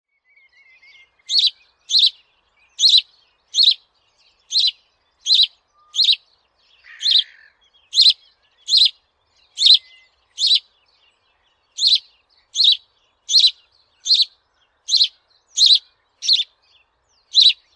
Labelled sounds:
House Sparrow (Passer domesticus)
- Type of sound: song
- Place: Rainham Marshes RPSB, Essex, England, United Kingdom
- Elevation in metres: 0
- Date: 2019-02-24 07:10
- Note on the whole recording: Song from adult male